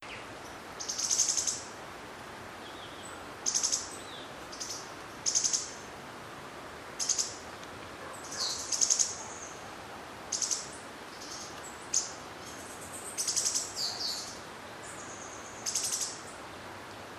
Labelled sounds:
Squamate Antbird (Myrmoderus squamosus)
- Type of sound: call
- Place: Balneário Camboriú, Balneário Camboriú, Santa Catarina, Brazil
- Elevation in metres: 70
- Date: 2014-08-19 10:00